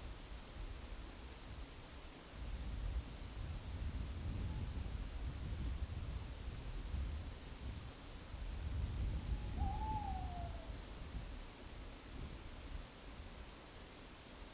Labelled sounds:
Tawny Owl (Strix aluco)